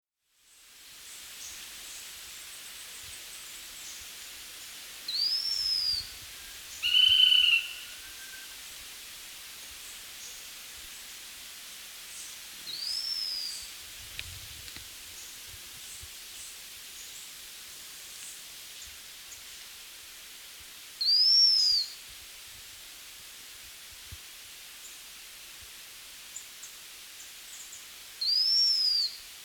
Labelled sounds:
Slaty-backed Chat-Tyrant (Ochthoeca cinnamomeiventris)
- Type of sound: call
- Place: R.N. Rio Blanco, Caldas, Colombia
- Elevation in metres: 2600
- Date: 2009-12-29 12:00